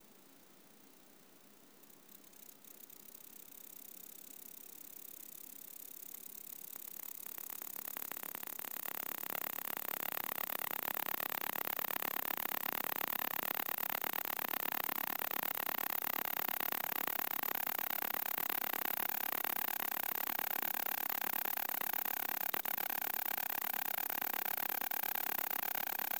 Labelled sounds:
Anelytra tristellata
- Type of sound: calling song
- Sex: male
- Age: adult
- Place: Chiang Mai, between Hot – Mae Cham, 5 km north of Ban Om Khut, Forest Resort, Thailand
- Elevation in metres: 900
- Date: 2002-06-05 23:00
- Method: studio recording